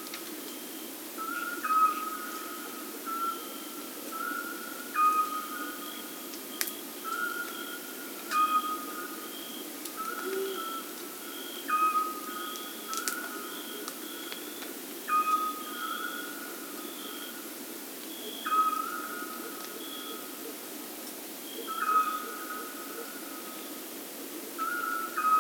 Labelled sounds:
Eurasian Scops Owl (Otus scops)
- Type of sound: song